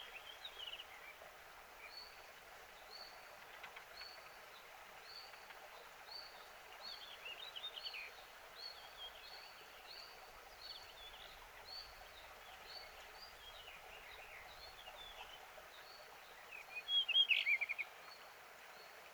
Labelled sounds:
Blue Rock Thrush (Monticola solitarius)